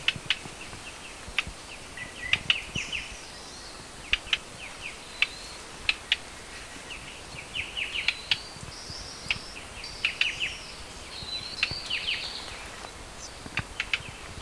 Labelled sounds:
White-bellied Redstart (Luscinia phaenicuroides)
- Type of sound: call
- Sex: female
- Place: Doi Lang, Fang District, Chiang Mai, Thailand
- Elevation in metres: 1600
- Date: 2014-02-26 15:30
- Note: Female plumage bird foraging on ground, open evergreen forest slope at 1650m